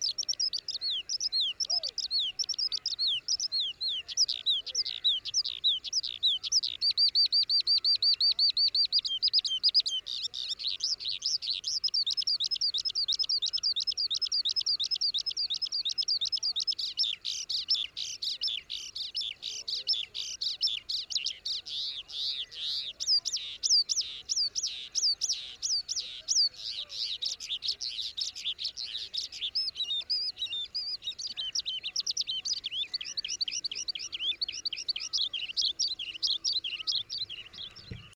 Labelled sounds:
Oriental Skylark (Alauda gulgula)
- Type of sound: song